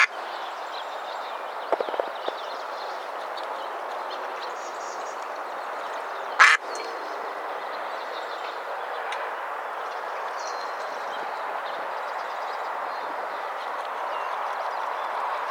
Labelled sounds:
Mallard (Anas platyrhynchos)
- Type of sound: call
- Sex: female
- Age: adult
- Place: Vancouver Island (near Victoria), Capital, British Columbia, Canada
- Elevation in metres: 20
- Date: 2021-07-01 17:00
- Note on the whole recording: Calls from single female perched on boardwalk railing, obviously used to people walking by and seems to enjoy being watched/photographed. Calls recorded from about 3 meters distance on a windy, cloudy day without anyone else on the boardwalk